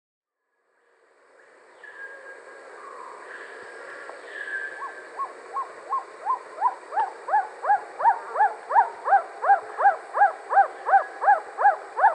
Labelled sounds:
Black-tailed Trogon (Trogon melanurus)
- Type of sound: song
- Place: Mozeskreek area, W Suriname, Suriname
- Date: 2014-03-14 12:30